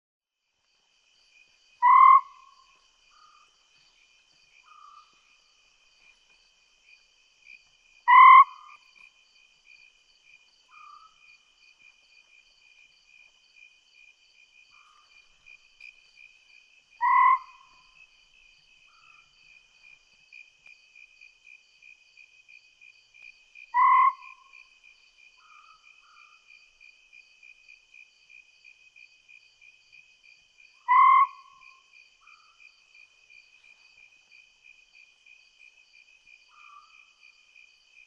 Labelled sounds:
Arabian Scops Owl (Otus pamelae)
- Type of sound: call, flight call, song
- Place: Khasur, Dhofar Governorate, Oman
- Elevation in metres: 260
- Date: 2023-01-25 18:30